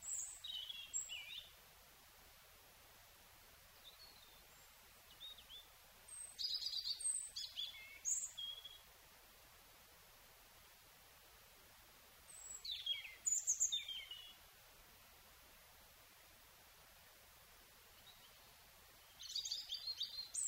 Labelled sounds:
European Robin (Erithacus rubecula)
- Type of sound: song